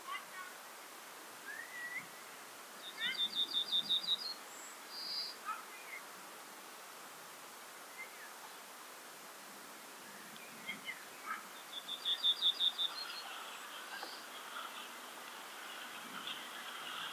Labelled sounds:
Common Blackbird (Turdus merula)
- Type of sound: song